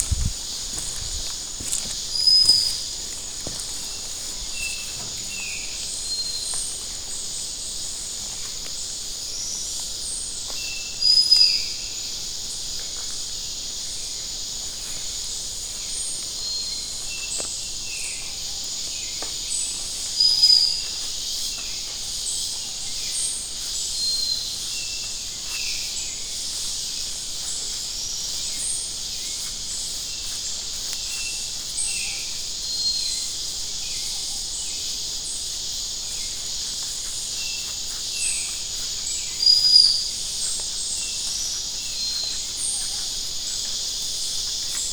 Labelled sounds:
Berlepsch's Tinamou (Crypturellus berlepschi)
- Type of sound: song
- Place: Silanche Bird Sanctuary, Ecuador
- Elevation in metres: 400
- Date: 2022-01-22 08:20